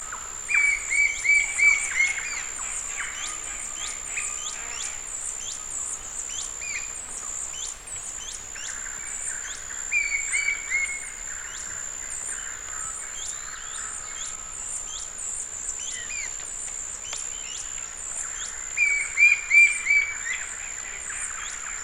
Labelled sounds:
Cream-colored Woodpecker (Celeus flavus)
- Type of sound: ID certainty 80%. (Archiv. tape 377 side B track 21 seq. A)